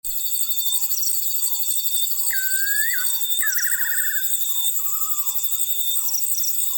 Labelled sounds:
Black-shouldered Nightjar (Caprimulgus nigriscapularis)
- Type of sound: song
- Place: Shai Hills Reserve, Ghana
- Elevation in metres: 30
- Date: 2021-11-13 21:30